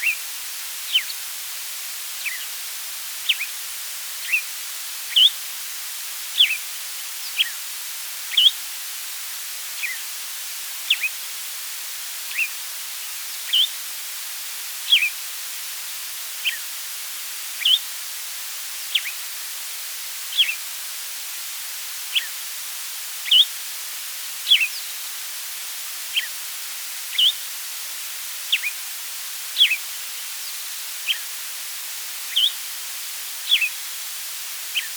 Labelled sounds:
Grey Vireo (Vireo vicinior)
- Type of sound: song